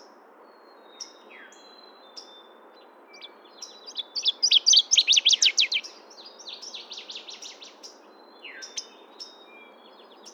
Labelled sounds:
Northern Waterthrush (Parkesia noveboracensis)